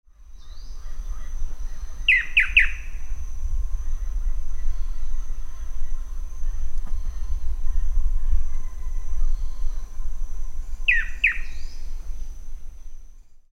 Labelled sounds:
Blue-backed Manakin (Chiroxiphia pareola)
- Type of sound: song
- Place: road to the Rio Cuyuni east of Tumeremo, Bolivar, Venezuela
- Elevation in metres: 160
- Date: 2006-12-30 09:00
- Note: Best guess is Blue-backed Manakin (they were in the immediate vicinity)